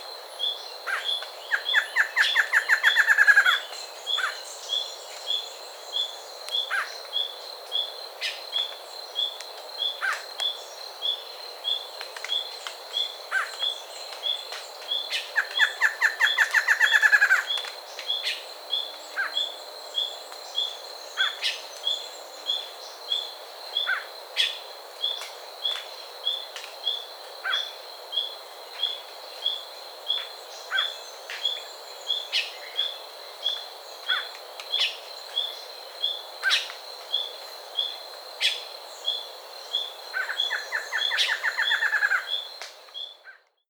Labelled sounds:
Bar-crested Antshrike (Thamnophilus multistriatus)
- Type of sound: call, song
- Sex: female, male
- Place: Santuario de Flora y Fauna Otún-Quimbaya, Pereira, Risaralda, Colombia
- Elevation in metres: 1700
- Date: 2018-11-11 07:00
- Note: The singing bird is a male, calls come from a female